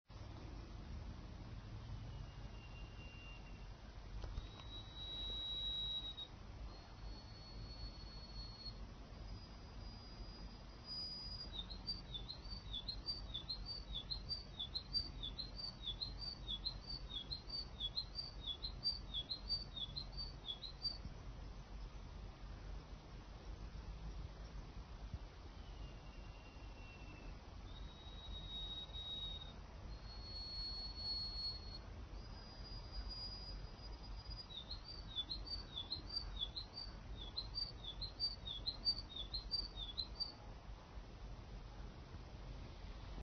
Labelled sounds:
Hume's Bush Warbler (Horornis brunnescens)
- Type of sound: call, song
- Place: Tiger Hill, West Bengal, India
- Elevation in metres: 2400
- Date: 2015-02-06 06:30